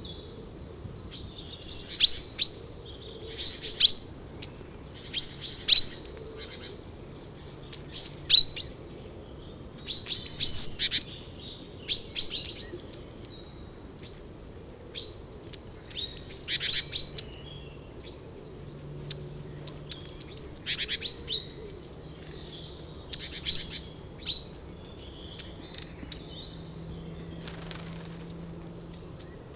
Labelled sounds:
Long-tailed Tit (Aegithalos caudatus)
- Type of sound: call